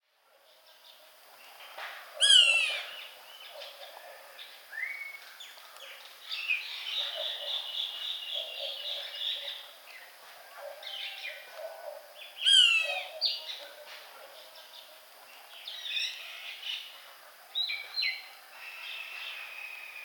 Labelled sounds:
Lesser Yellownape (Picus chlorolophus)
- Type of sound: call
- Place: Thattekad, Ernakulam, Kerala, India
- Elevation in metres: 50
- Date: 2018-03-12 11:30